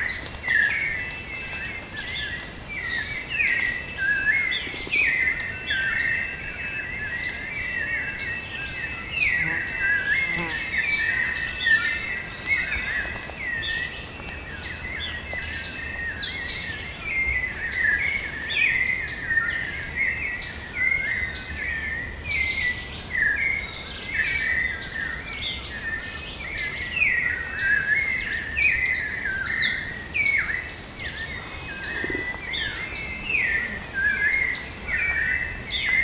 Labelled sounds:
White-necked Thrush (Turdus albicollis)
- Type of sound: song